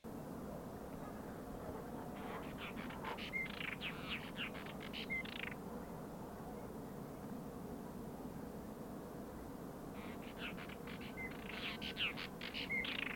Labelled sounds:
Apolinar's Wren (Cistothorus apolinari)
- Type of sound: song
- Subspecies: apolinari
- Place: Colombia Humedal de Tibanica, Bosa, Bogotá D.C., Colombia
- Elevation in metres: 2546
- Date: 2000-06-01